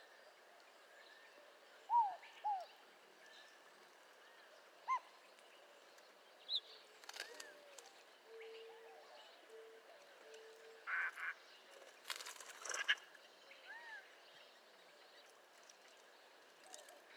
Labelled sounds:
Inca Dove (Columbina inca)